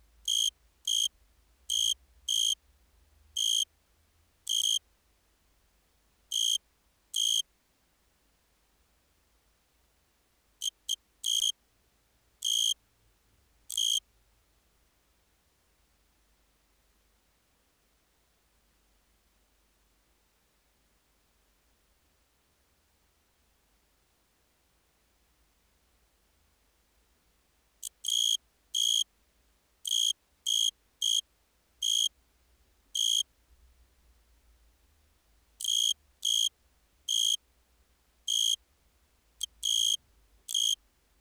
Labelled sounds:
Tree Cricket (Oecanthus pellucens)
- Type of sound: calling song